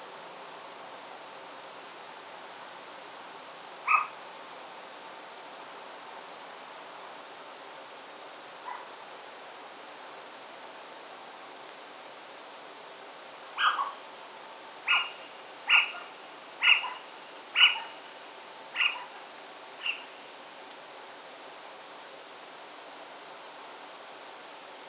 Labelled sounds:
Little Owl (Athene noctua)
- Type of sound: song
- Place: Arnhem, Arnhem, Gelderland, Netherlands
- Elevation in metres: 10
- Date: 2019-09-19 04:36